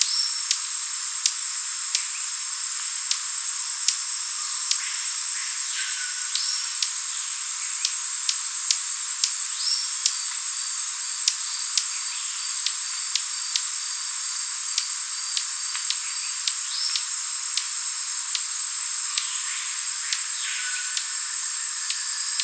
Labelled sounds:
Fork-tailed Woodnymph (Thalurania furcata)
- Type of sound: call